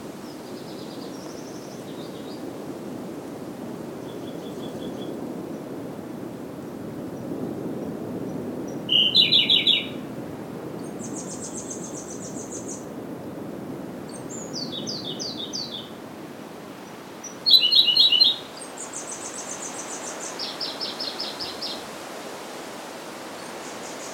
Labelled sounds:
Siberian Blue Robin (Larvivora cyane)
- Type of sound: song
- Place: Pyeongchang-gun, Gangwon-do, South Korea
- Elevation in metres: 1500
- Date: 2021-05-29 07:00